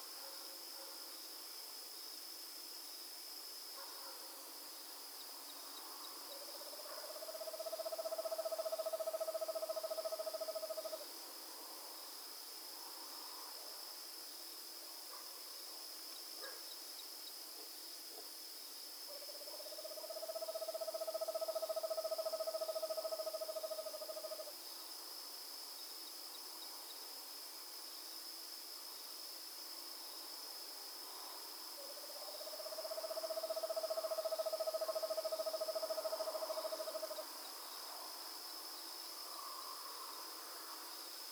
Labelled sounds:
Long-tufted Screech Owl (Megascops sanctaecatarinae)
- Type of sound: song